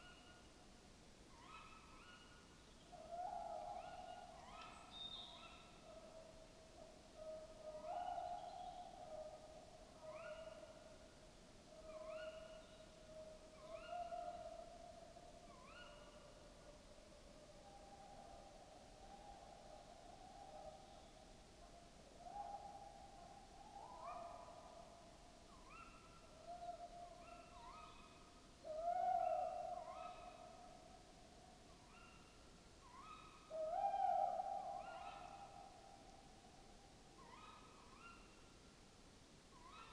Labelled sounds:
Tawny Owl (Strix aluco)
- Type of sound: song